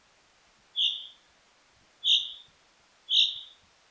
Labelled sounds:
Common Chaffinch (Fringilla coelebs)
- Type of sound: call, rain call
- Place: Viborg, Viborg Municipality, Central Denmark Region, Denmark
- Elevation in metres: 30
- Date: 2021-05-24 14:27